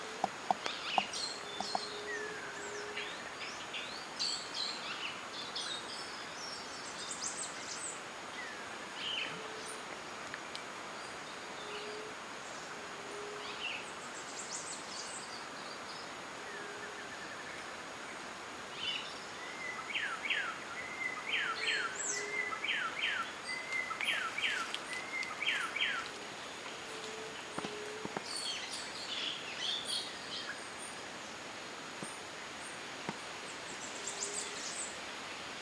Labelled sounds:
Bananaquit (Coereba flaveola)
- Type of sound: song
- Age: adult
- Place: Goiânia, Goiás, Fazenda Lageado, Brazil
- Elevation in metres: 900
- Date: 2022-07-22 9:50